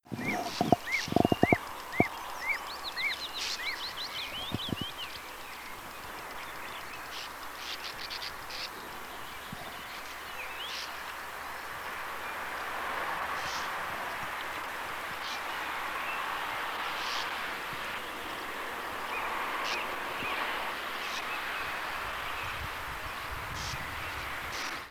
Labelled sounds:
Sand Martin (Riparia riparia)
- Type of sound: call
- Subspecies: riparia
- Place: Stenkumla, Gotland, Gotlands län, Sweden
- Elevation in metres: 70
- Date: 2014-06-03 11:30